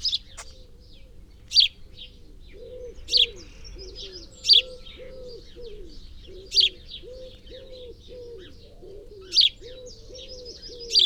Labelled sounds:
Common Starling (Sturnus vulgaris)